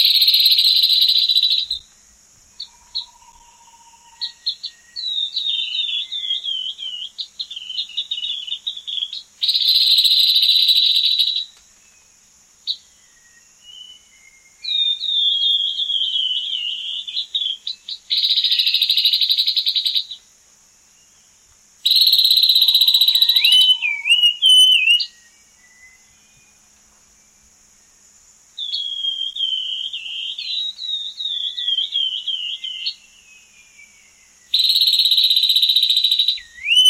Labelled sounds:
Grey-headed Babbler (Stachyris poliocephala)